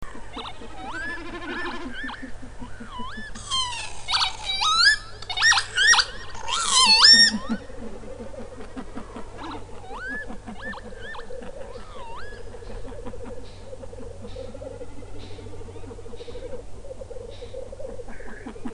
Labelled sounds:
Northern Lapwing (Vanellus vanellus)
- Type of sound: flight call, song, wing noise
- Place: Jukajoki, Joensuu, Finland
- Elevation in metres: 90
- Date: 1985-05-18